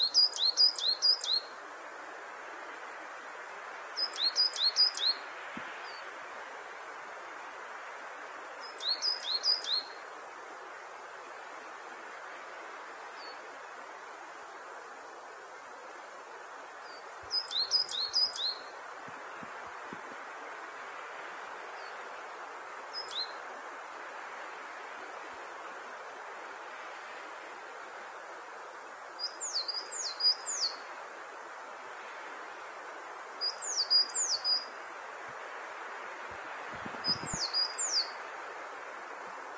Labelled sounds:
Coal Tit (Periparus ater)
- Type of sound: call